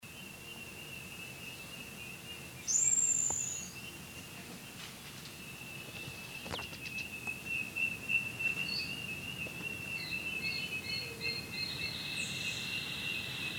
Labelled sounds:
Yellow-bellied Chat-Tyrant (Silvicultrix diadema)
- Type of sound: call
- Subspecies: jesupi
- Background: Scytalopus latebricola (song), Synallaxis fuscorufa (song), Mecocerculus leucophrys (call), Chamaepetes goudotii (wing rattle), Geotrygon linearis (song)
- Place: Magdalena: San Lorenzo ridge, Sierra Nevada de Santa Marta, Colombia
- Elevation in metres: 2580
- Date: 2007-02-06 07:00
- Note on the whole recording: Humid forest. Krabbe (2008) cut 2. Tape reference: A 550-576